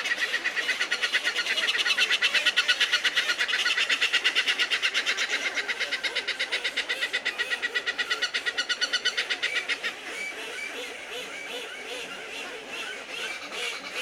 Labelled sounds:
Westland Petrel (Procellaria westlandica)